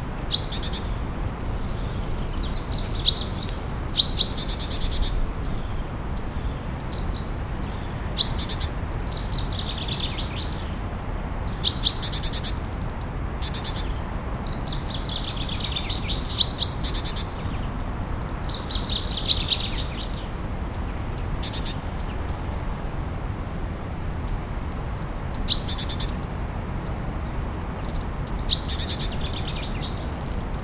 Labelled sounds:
Great Tit (Parus major)